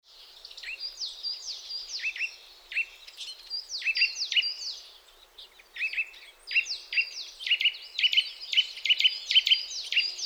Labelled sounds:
Eurasian Nuthatch (Sitta europaea)
- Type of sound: call
- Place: Gmina Lipowiec Kościelny, mławski, mazowieckie, Poland
- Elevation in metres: 170
- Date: 2017-02-27 09:00
- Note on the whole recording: The same bird XC357215, XC357216